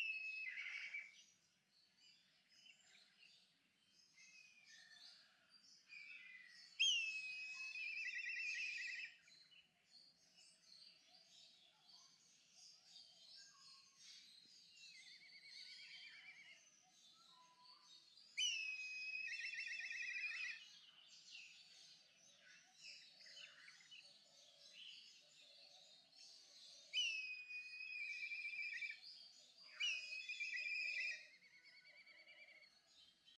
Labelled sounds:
Black Kite (Milvus migrans)
- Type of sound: call